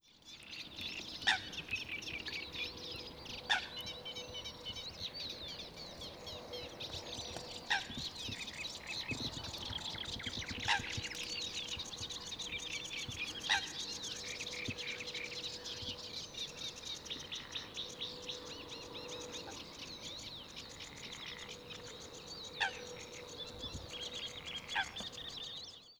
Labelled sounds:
Eurasian Coot (Fulica atra)
- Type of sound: alarm call, call
- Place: Aardlapalu, Kastre Rural Municipality, Tartu maakond, Estonia
- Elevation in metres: 30
- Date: 2022-06-06 05:30
- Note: Gruk-call. hpf